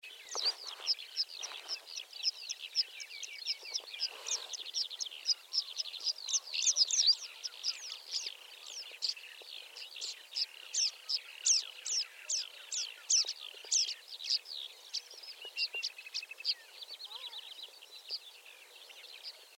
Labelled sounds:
Blyth's Pipit (Anthus godlewskii)
- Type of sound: call, song
- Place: Dzhidinsky District, Buryatia, Russian Federation
- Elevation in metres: 600
- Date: 2019-05-28 17:30